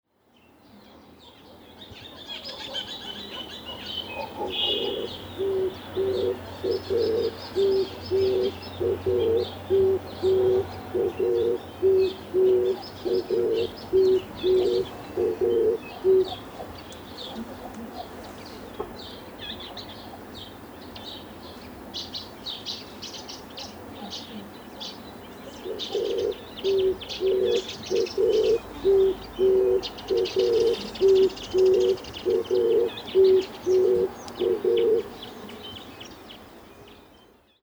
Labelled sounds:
Oriental Turtle Dove (Streptopelia orientalis)
- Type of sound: song
- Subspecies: agricola
- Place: Bonday, Paro, Bhutan
- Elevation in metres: 2200
- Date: 2018-05-19 07:00